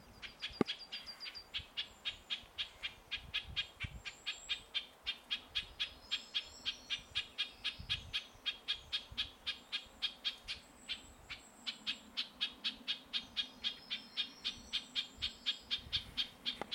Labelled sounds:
Garden Warbler (Sylvia borin)
- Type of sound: alarm call
- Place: Borgholzhausen, Gütersloh, Nordrhein-Westfalen, Germany
- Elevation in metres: 150
- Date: 2015-07-20 09:05
- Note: Alarm calls of an adult individual carrying food for a brood